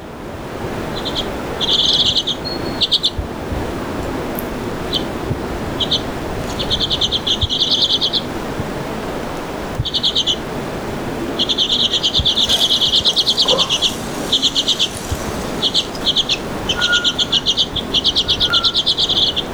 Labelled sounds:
Lesser Redpoll (Acanthis cabaret)
- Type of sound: call, flight call
- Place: Arrondissement de Lille (near Villeneuve-d'Ascq), Nord, Hauts-de-France, France
- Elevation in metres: 20
- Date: 2024-01-09 11:30
- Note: Enregistrement d'un groupe de Sizerins avec au moins 8 Sizerins cabaret et au moins 1 Sizerin flammé